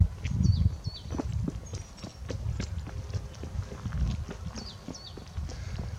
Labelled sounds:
Great Tit (Parus major)
- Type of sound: call
- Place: Rhein-Sieg-Kreis (near Ruppichteroth), Köln, Nordrhein-Westfalen, Germany
- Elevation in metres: 240
- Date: 2024-01-26 16:57